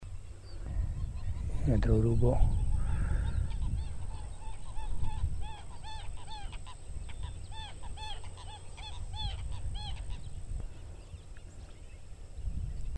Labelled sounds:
Wattled Jacana (Jacana jacana)
- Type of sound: call
- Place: Colonia Yatay, San Javier; Santa Fe, Argentina
- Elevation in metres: 50
- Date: 2012-03-07